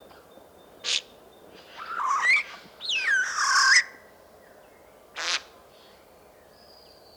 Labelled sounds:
Satin Bowerbird (Ptilonorhynchus violaceus)
- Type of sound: call
- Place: Evans Lookout, Blue Mountains City Council, New South Wales, Australia
- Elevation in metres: 950
- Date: 2007-10-24 06:00
- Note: female-plumaged bird